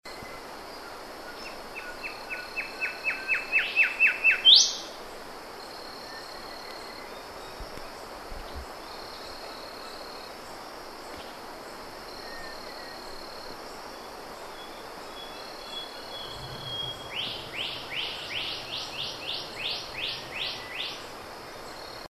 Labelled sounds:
Sclater's Whistler (Pachycephala soror)
- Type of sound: song
- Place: 'Ambua Lodge', Southern Highlands, Papua New Guinea
- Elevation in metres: 2200
- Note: two different song types